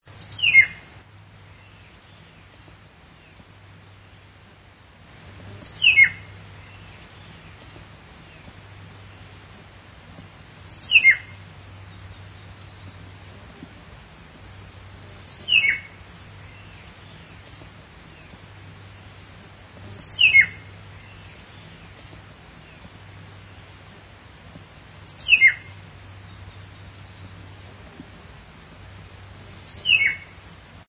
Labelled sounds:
Grey-breasted Wood Wren (Henicorhina leucophrys)